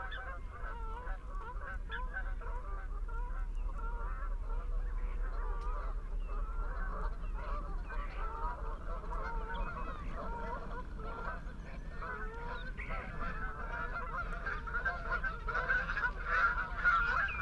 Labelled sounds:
Canada Goose (Branta canadensis)
- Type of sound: call